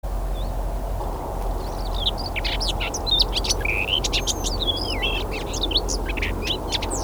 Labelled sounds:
Common Whitethroat (Curruca communis)
- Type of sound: song
- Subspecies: rubicola
- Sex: male
- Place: Kazminwody, Saryagash District, South Kazakhstan, Kazakhstan
- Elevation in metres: 360
- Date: 2014-05-13 05:00